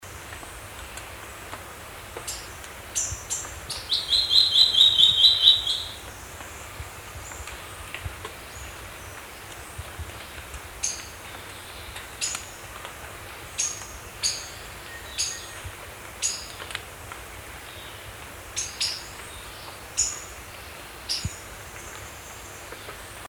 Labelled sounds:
Grey-throated Leaftosser (Sclerurus albigularis)
- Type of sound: call, song
- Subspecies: zamorae
- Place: Morona-Santiago: w-slope Cord. de Cutucú, Ecuador
- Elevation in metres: 1300
- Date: 2002-08-14 06:32